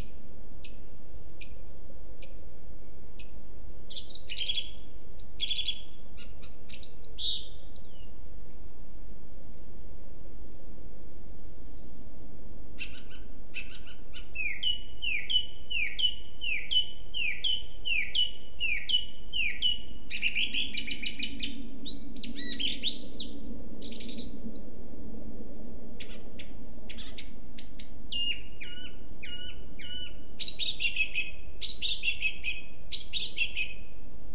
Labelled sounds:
Song Thrush (Turdus philomelos)
- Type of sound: song